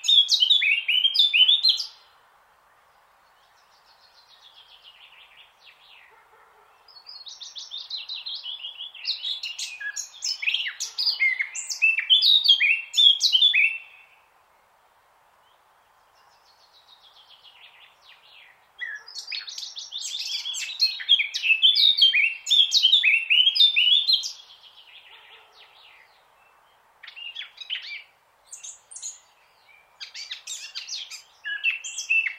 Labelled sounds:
Eurasian Blackcap (Sylvia atricapilla)
- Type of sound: song